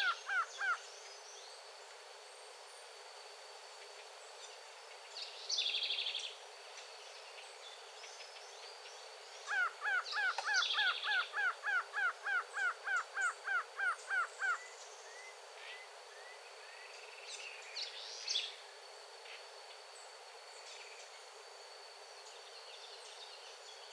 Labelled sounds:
Variable Antshrike (Thamnophilus caerulescens)
- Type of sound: song